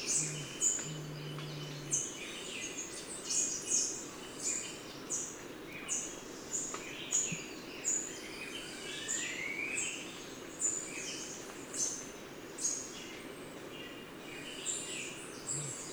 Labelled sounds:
Horned Guan (Oreophasis derbianus)